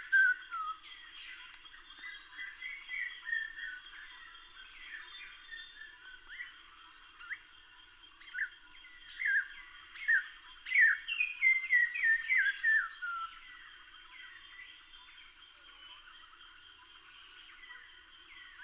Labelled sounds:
Grey-headed Bristlebill (Bleda canicapillus)
- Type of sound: song